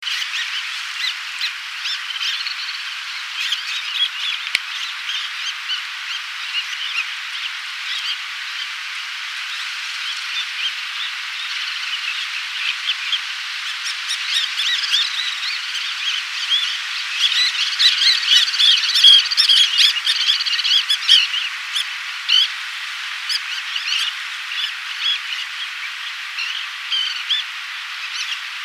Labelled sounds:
Surfbird (Calidris virgata)
- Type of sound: call
- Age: adult
- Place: Seaside Cove, Clatsop County, Oregon, United States
- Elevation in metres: 0
- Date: 2019-02-25 13:51
- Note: Mixed flock with black turnstones and one rock sandpiper